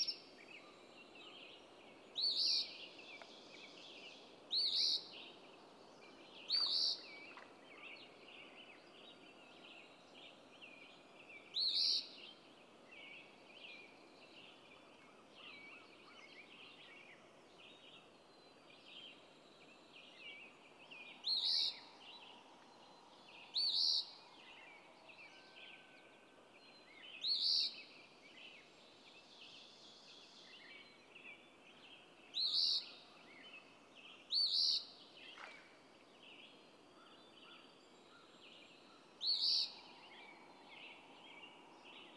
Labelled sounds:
Eastern Phoebe (Sayornis phoebe)
- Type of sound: song